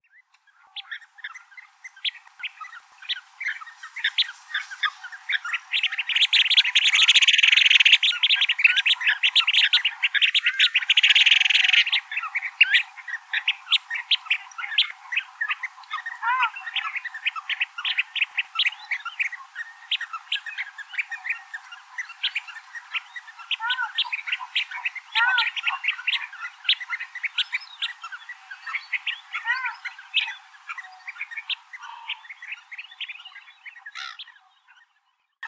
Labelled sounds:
Kittlitz's Plover (Charadrius pecuarius)
- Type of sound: call
- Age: adult
- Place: JB Marks Local Municipality (near Potchefstroom), Southern DC, North West, South Africa
- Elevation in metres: 1400
- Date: 2021-09-25 16:00
- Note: Small flock in muddy area along shore of large dam